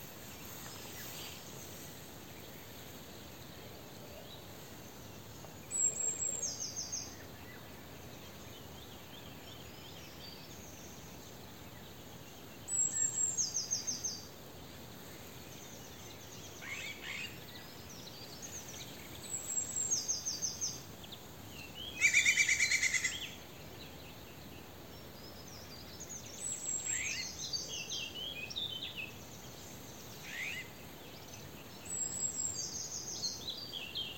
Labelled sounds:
Iberian Green Woodpecker (Picus sharpei)
- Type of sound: song